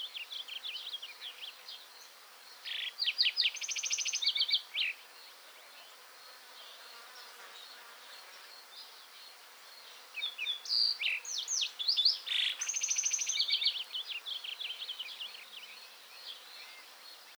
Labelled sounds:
Lark Sparrow (Chondestes grammacus)
- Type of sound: song